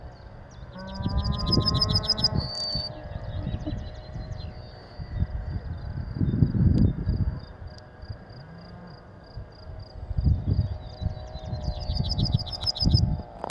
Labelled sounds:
Yellowhammer (Emberiza citrinella)
- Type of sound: song
- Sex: male
- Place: Mykolaivs'kyi district, L'vivs'ka oblast, Ukraine
- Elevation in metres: 380
- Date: 2020-06-09 16:30